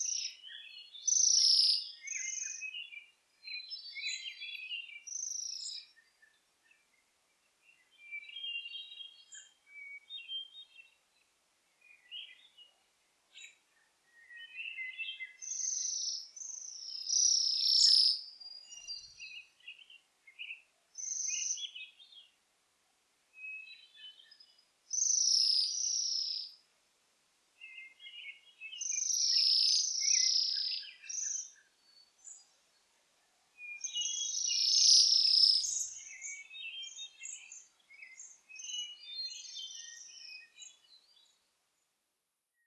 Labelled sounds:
Bohemian Waxwing (Bombycilla garrulus)
- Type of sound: song